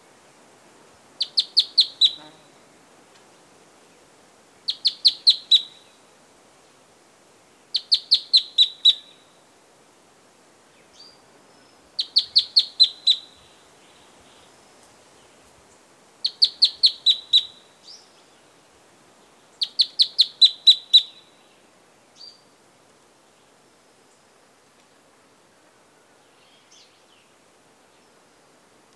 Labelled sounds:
Chaco Earthcreeper (Tarphonomus certhioides)
- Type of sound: call